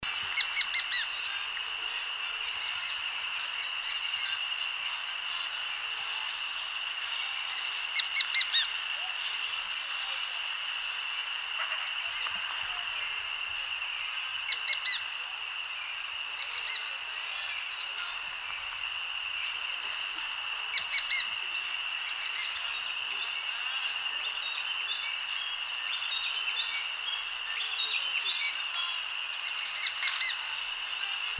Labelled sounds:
Rusty-headed Spinetail (Synallaxis fuscorufa)
- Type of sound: song
- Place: Magdalena: San Lorenzo ridge, Sierra Nevada de Santa Marta, Colombia
- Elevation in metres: 2700
- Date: 2019-06-03 06:25